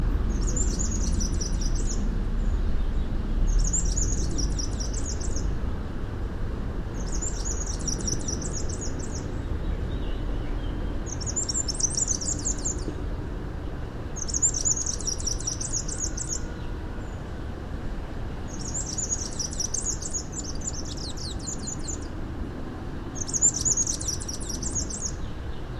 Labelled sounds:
Cinnamon-bellied Flowerpiercer (Diglossa baritula)
- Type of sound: song
- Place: Mx, Distrito Federal, Lomas de Bezares, Calle Colina, Mexico
- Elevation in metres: 2400
- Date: 2015-07-18 17:00